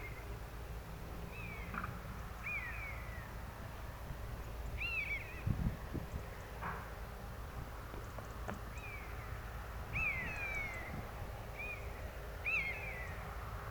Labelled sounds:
Common Buzzard (Buteo buteo)
- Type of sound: flight call